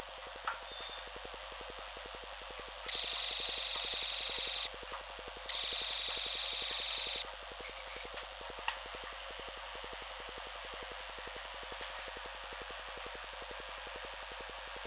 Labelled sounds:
Ferdinand's Bush-cricket (Rhacocleis ferdinandi)
- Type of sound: calling song
- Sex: male
- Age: adult
- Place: Aitolia-Akarnania (Central Greece), near Plakoti (21° 9' E, 39° 0' N), coll. K.-G. Heller, M. Heller, M. Volleth, location: loc_HEL03021, Greece
- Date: 2003-08-17 00:00
- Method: studio recording
- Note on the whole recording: original filename: PTFE0305.wav, 0,5 kHz Hochpass